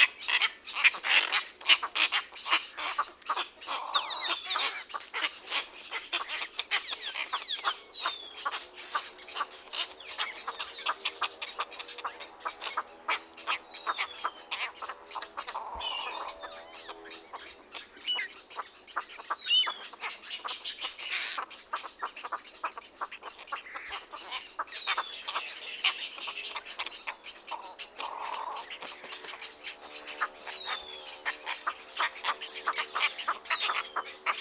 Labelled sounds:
Western Cattle Egret (Bubulcus ibis)